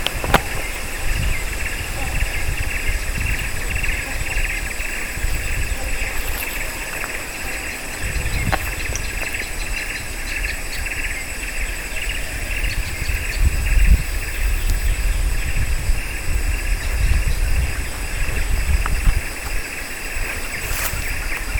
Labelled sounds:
Rhinoceros Hornbill (Buceros rhinoceros)
- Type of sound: call
- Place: Meru Betiri National Park Java, Indonesia
- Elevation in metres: 30
- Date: 2017-09-09 10:30